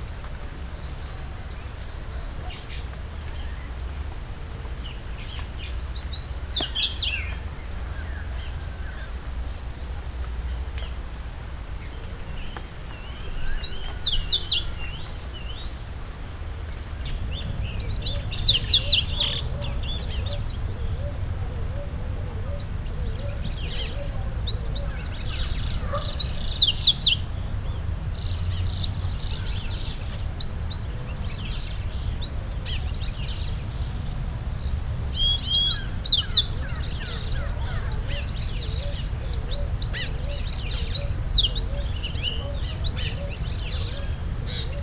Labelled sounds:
Yellow-bellied Seedeater (Sporophila nigricollis)
- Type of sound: song